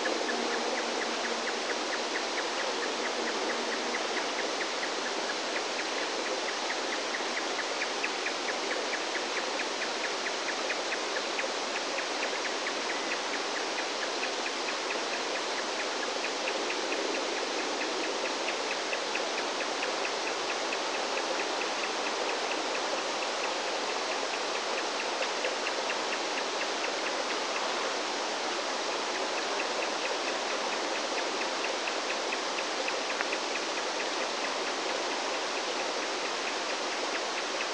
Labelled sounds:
Marsh Tapaculo (Scytalopus iraiensis)
- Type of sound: song